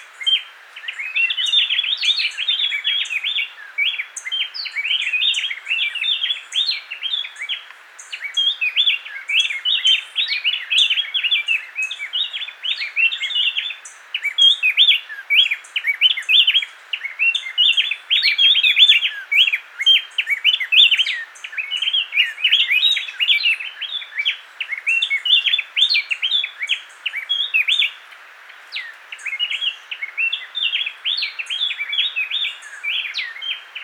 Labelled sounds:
White-breasted Wood Wren (Henicorhina leucosticta)
- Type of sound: song